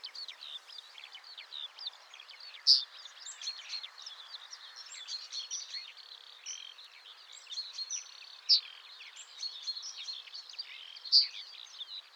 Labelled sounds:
Yellowhammer (Emberiza citrinella)